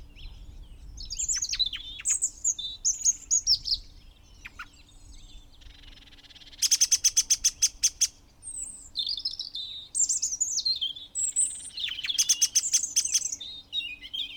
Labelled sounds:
European Robin (Erithacus rubecula)
- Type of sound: song